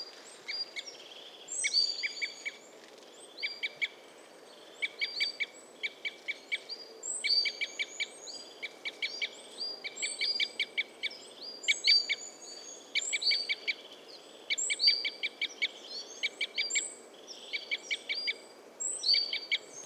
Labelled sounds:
Red Crossbill (Loxia curvirostra)